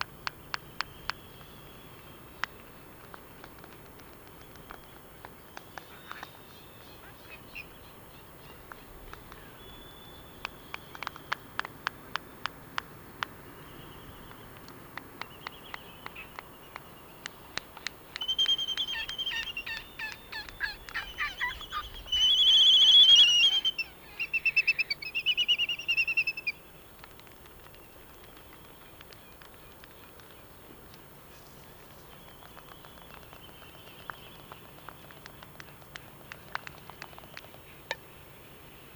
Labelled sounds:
Laysan Albatross (Phoebastria immutabilis)